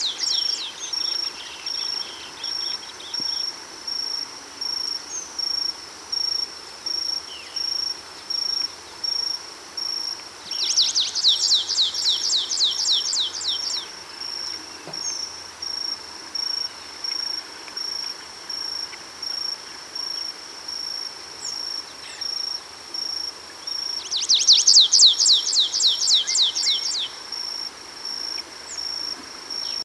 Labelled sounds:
Stripe-tailed Yellow Finch (Sicalis citrina)
- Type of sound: song